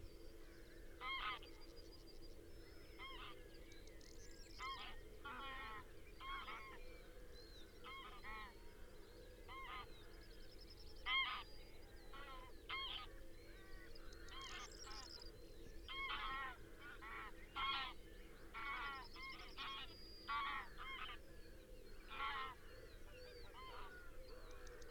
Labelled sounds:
Greylag Goose (Anser anser)